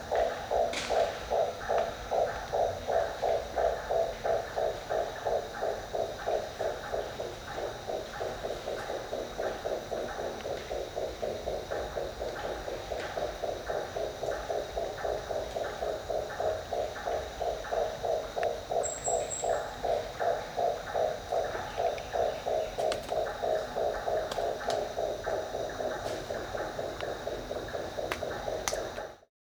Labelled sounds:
Large-tailed Nightjar (Caprimulgus macrurus)
- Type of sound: song